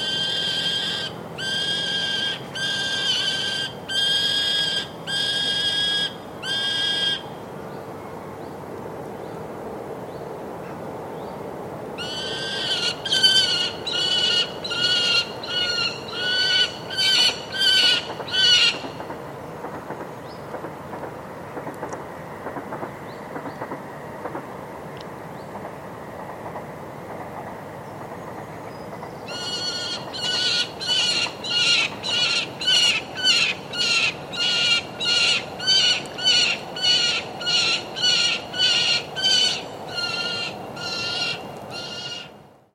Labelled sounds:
Peregrine Falcon (Falco peregrinus)
- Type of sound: begging call